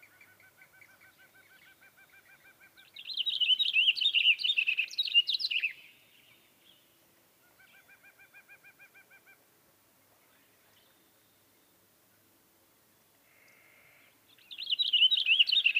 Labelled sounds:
Cassin's Finch (Haemorhous cassinii)
- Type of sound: song